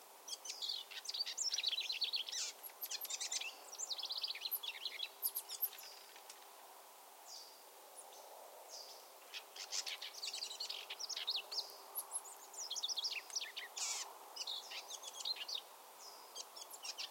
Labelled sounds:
House Wren (Troglodytes aedon)
- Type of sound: song